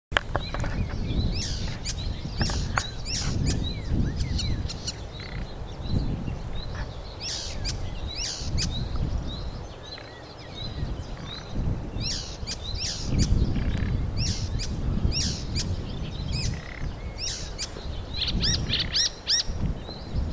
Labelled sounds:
Icterine Warbler (Hippolais icterina)
- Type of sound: song
- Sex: male
- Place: Bloemendaal, Bloemendaal, Noord-Holland, Netherlands
- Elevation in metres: 10
- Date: 2011-06-04 00:00